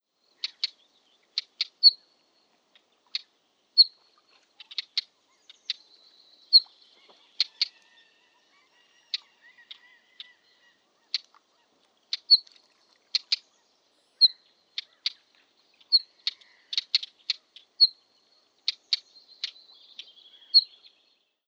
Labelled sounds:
Northern Wheatear (Oenanthe oenanthe)
- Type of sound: alarm call
- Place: Järnäsklubb, Nordmaling Municipality, Västerbottens län, Sweden
- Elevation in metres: 10
- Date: 2021-06-20 07:00